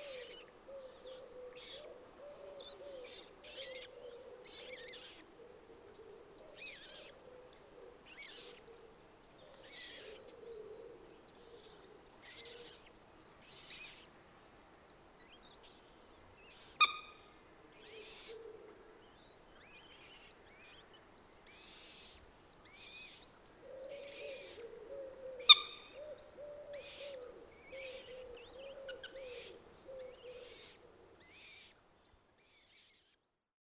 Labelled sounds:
Common Moorhen (Gallinula chloropus)
- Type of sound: call